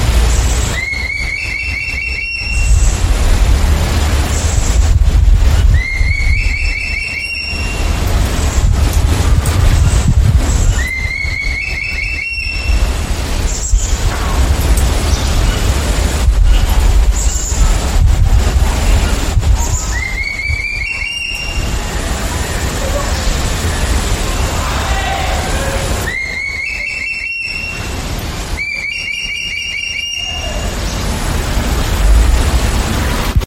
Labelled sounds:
Changeable Hawk-Eagle (Nisaetus cirrhatus)
- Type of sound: call